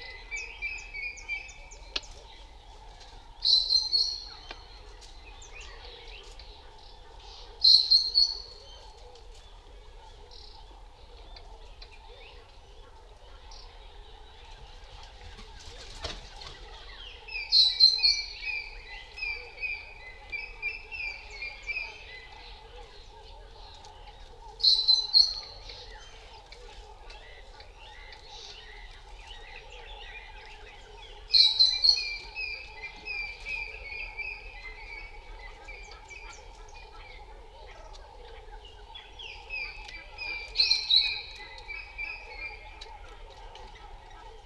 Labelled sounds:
Meyer's Parrot (Poicephalus meyeri)
- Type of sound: call